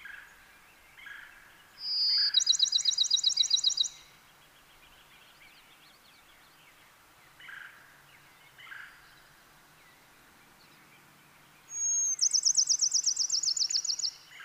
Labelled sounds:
Bachman's Sparrow (Peucaea aestivalis)
- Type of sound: song